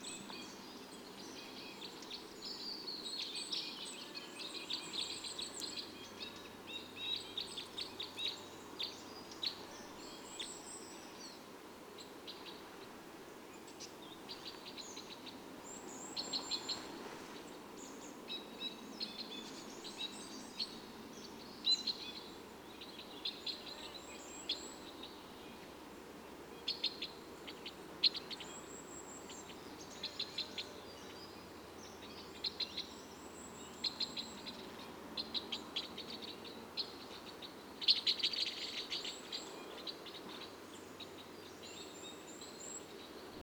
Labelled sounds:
Two-barred Crossbill (Loxia leucoptera)
- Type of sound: call